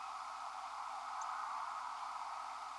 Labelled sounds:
Black-throated Blue Warbler (Setophaga caerulescens)
- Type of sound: nocturnal flight call
- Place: Hazen St. 2 WB (near Norwich), Windsor County, Vermont, United States
- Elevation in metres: 170
- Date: 2022-10-12 00:50
- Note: Late